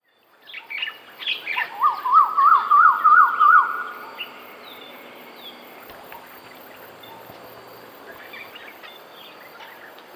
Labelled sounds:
Asian Koel (Eudynamys scolopaceus)
- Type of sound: song
- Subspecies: malayanus
- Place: Thai Samakkhi Village, Amphoe Wang Nam Khiao, Chang Wat Nakhon Ratchasima, Thailand
- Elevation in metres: 440
- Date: 2020-08-08 15:45